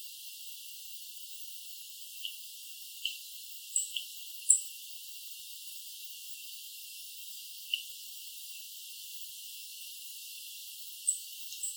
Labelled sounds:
Song Thrush (Turdus philomelos)
- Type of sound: call